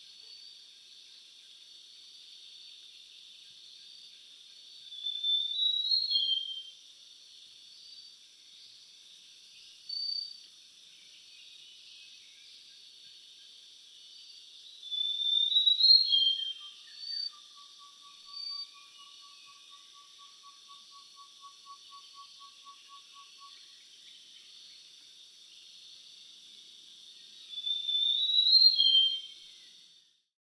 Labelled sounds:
Malaysian Blue Flycatcher (Cyornis turcosus)